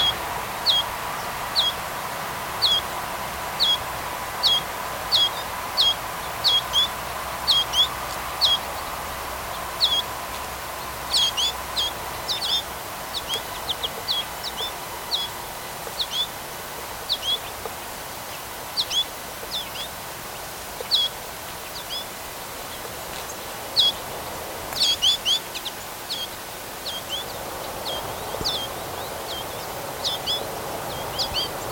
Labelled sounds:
American Goldfinch (Spinus tristis)
- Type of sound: begging call